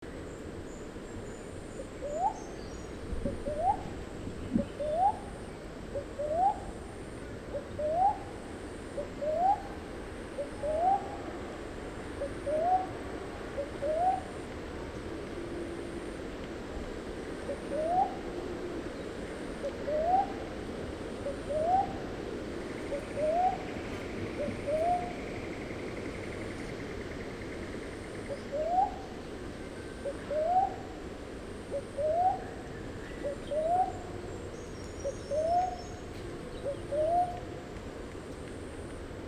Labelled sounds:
Brown Cuckoo-Dove (Macropygia phasianella)
- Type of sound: song
- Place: Eungella Hinterland, Queensland, Australia
- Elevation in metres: 750
- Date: 2011-10-28 13:30